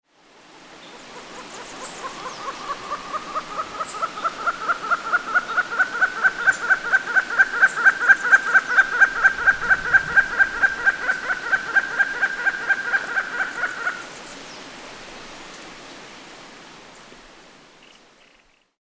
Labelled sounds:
Grey-headed Kite (Leptodon cayanensis)
- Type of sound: canto
- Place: Pindobas IV, Conceicao do Castelo-ES, Espírito Santo, Brazil
- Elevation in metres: 1060
- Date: 2017-07-14 12:35